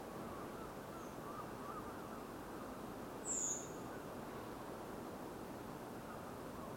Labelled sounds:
Redwing (Turdus iliacus)
- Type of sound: call, flight call, nocturnal flight call
- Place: Filey, North Yorkshire, England, United Kingdom
- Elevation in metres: 40
- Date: 2022-03-23 23:45